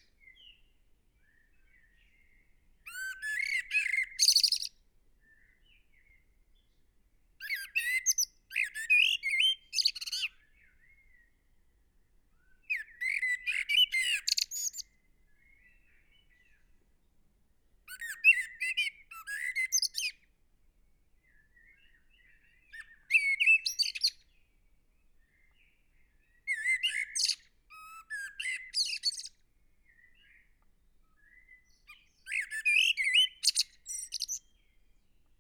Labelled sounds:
Common Blackbird (Turdus merula)
- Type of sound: song